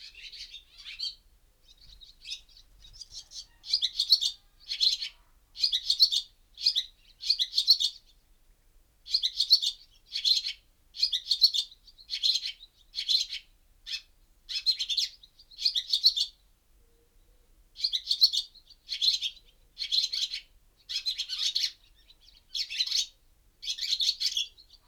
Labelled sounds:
Barn Swallow (Hirundo rustica)
- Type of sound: song